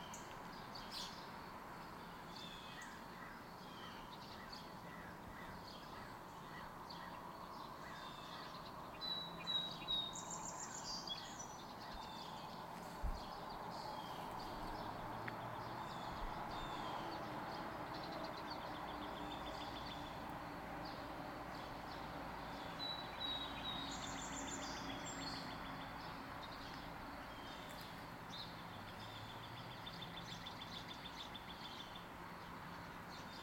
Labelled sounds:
Song Sparrow (Melospiza melodia)
- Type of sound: song